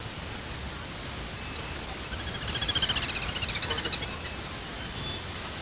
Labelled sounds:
Little Grebe (Tachybaptus ruficollis)
- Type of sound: duet, song
- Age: adult
- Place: Nallambakkam, Kanchipuram, Tamil Nadu, India
- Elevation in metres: 40
- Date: 2020-09-20 09:00